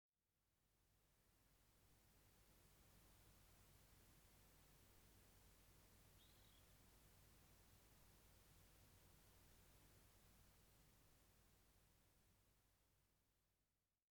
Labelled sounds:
Water Rail (Rallus aquaticus)
- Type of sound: nocturnal flight call
- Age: adult
- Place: Rùm, Highland Council, Scotland, United Kingdom
- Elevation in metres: 10
- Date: 2022-03-28 00:38